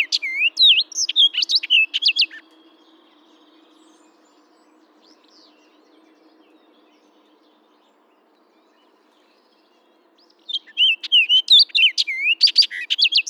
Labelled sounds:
Orchard Oriole (Icterus spurius)
- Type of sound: song